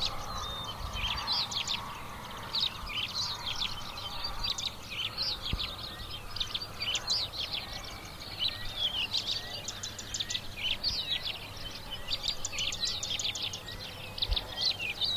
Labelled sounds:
Melodious Lark (Mirafra cheniana)
- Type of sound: song